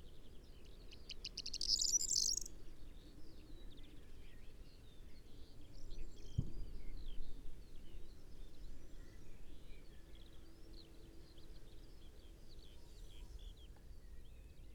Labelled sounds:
Corn Bunting (Emberiza calandra)
- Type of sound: song